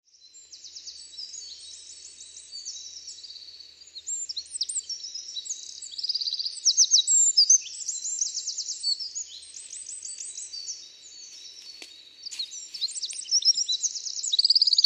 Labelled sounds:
Eurasian Wren (Troglodytes troglodytes)
- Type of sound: song
- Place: Leoncin, Poland
- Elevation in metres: 70
- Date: 2018-03-12 10:00